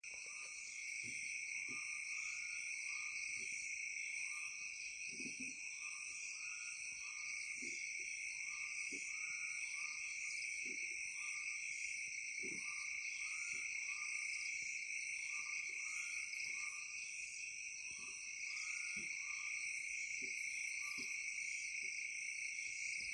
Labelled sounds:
Congo Peafowl (Afropavo congensis)
- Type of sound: duet
- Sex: female, male
- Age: adult
- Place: Lompole, Bandundu, Mai-Ndombe, Congo (Democratic Republic)
- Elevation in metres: 360
- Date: 2022-12-01 23:00
- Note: Recorded from quite some distance. Not as clear